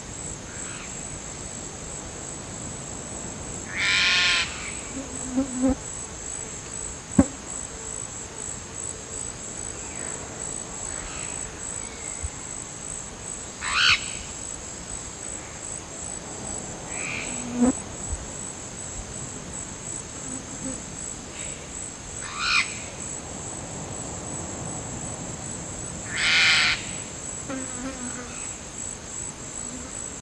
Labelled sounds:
Eclectus Parrot (Eclectus roratus)
- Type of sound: song